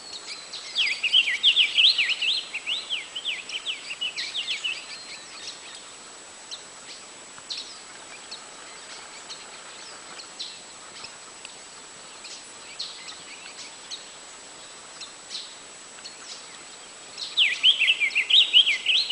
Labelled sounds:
Diademed Tanager (Stephanophorus diadematus)
- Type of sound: song
- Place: Vidal Ramos, Santa Catarina, Brazil
- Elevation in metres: 400
- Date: 2011-10-23 06:54